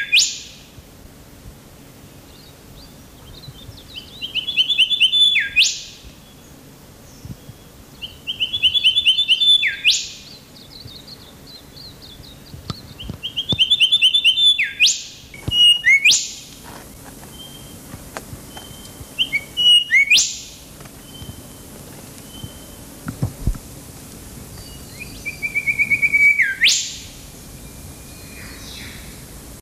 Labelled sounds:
Australian Golden Whistler (Pachycephala pectoralis)
- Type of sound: song